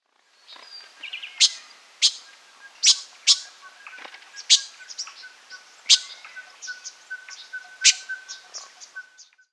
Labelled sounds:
Redthroat (Pyrrholaemus brunneus)
- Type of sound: call
- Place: Mount Gibson Sanctuary, Western Australia, Australia
- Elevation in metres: 340
- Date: 2017-08-04 07:00
- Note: Short 'chip' calls